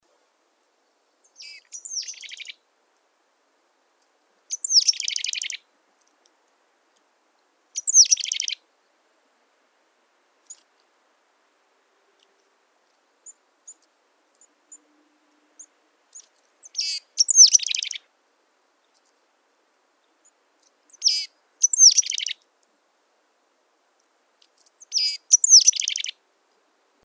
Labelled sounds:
Boreal Chickadee (Poecile hudsonicus)
- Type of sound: call, song
- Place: Boot Cove Trail, Washington Co., Maine, United States
- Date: 2010-04-05 10:00
- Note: 'chick-a-dee' call and 'gargle' calls, which appears to function as song in this species